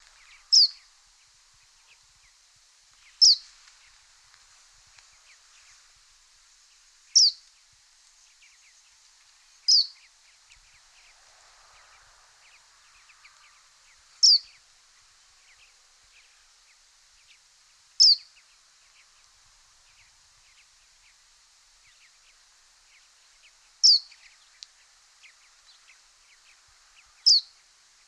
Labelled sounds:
Verdin (Auriparus flaviceps)
- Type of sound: call
- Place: Anza-Borrego desert, CA, United States
- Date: 2007-02-20 07:15
- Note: ID certainty 100%. (Archiv. tape 500 side A track 457 seq. A)